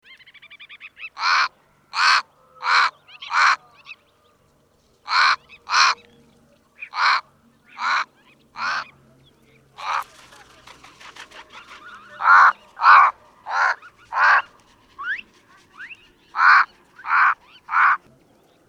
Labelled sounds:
Cape Crow (Corvus capensis)
- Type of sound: call
- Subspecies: kordofanensis
- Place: Dinsho wetlands, Ethiopia
- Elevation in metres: 3000
- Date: 2014-12-31 17:15
- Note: calls from one of a small flock of birds moving over open, grazed grasslands